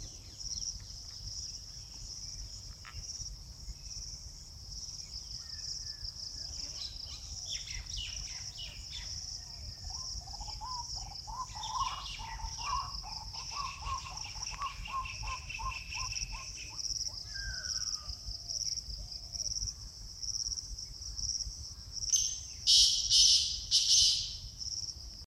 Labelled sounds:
Black Francolin (Francolinus francolinus)
- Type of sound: call